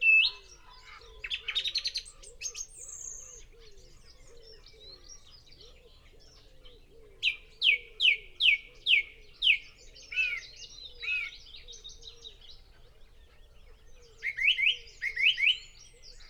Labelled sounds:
Song Thrush (Turdus philomelos)
- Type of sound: song